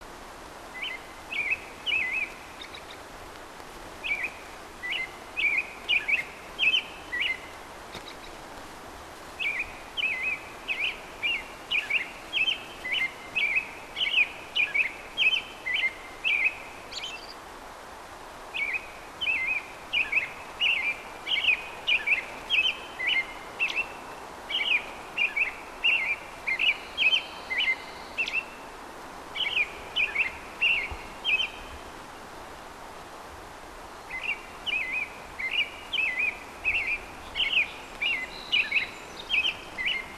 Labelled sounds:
American Robin (Turdus migratorius)
- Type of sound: song
- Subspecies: migratorius
- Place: Fenton River near Lions Field, Mansfield, Tolland County, Connecticut, United States
- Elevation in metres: 70
- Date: 2017-04-24 18:30